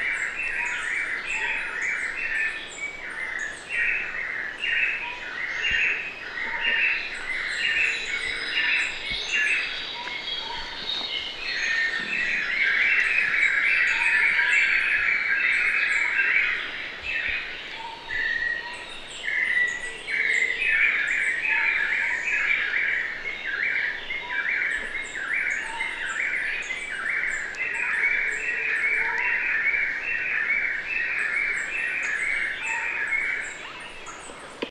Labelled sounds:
Singing Quail (Dactylortyx thoracicus)
- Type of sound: song